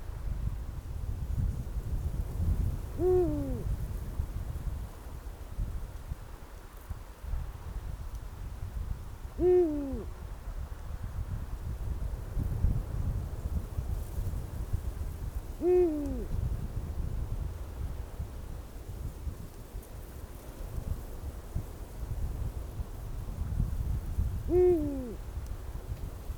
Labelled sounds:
Eurasian Eagle-Owl (Bubo bubo)
- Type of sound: song